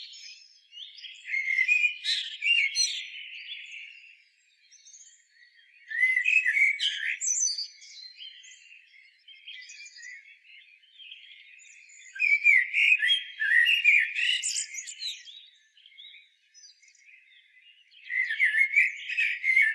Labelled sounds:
Common Blackbird (Turdus merula)
- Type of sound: song